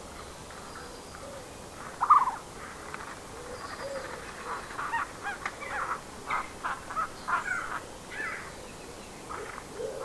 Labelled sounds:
Eurasian Jay (Garrulus glandarius)